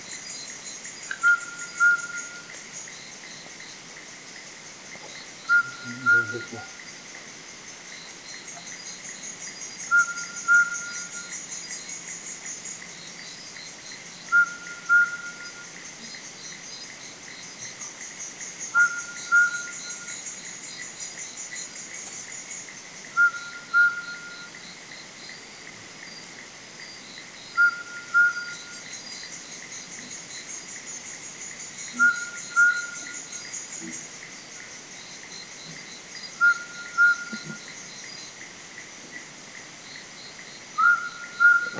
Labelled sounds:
Mountain Scops Owl (Otus spilocephalus)
- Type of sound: call
- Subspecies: latouchi
- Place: Nho Quan, Ninh Bình, Vietnam
- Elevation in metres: 160
- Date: 2016-03-06 20:00